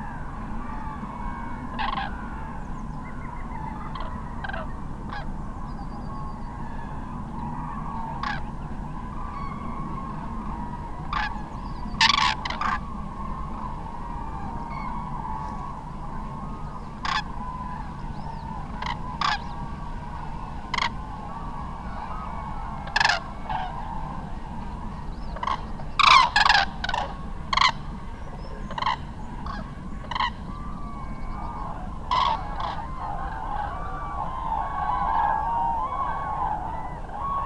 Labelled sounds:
Common Crane (Grus grus)
- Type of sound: call